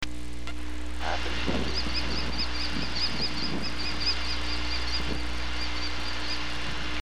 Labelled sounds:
American Kestrel (Falco sparverius)
- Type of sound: call
- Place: Parque Estadual da Pedra da Boca, Araruna, Paraíba, Brazil
- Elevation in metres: 150
- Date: 2003-10-26 16:00